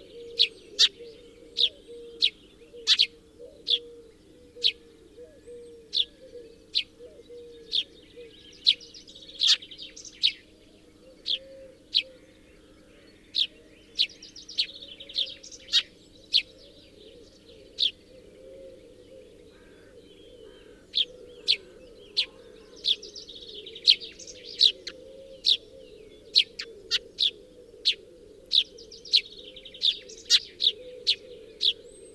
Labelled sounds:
Eurasian Tree Sparrow (Passer montanus)
- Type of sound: call